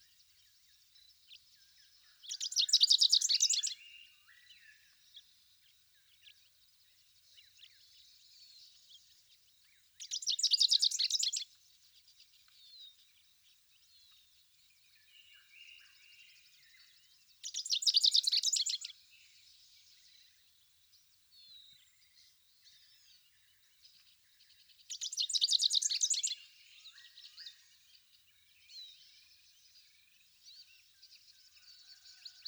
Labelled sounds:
Rufous-crowned Sparrow (Aimophila ruficeps)
- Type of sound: song